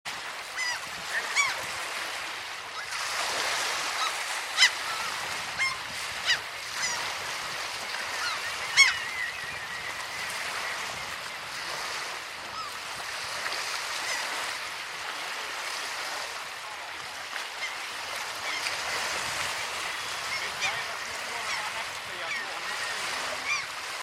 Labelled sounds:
Common Gull (Larus canus)
- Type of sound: call, song
- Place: Porkkalanniemi, Kirkkonummi, Uusimaa, Finland
- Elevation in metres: 10
- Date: 2015-04-19 11:36